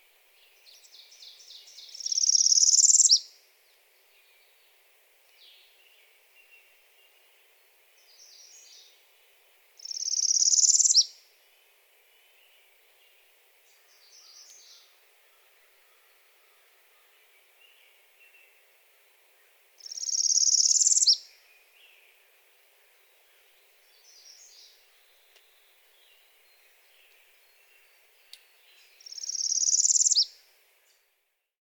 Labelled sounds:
Northern Parula (Setophaga americana)
- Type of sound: song
- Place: Baie Sainte Marguerite, Saguenay, Quebec, Canada
- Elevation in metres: 30
- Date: 2007-05-24 06:20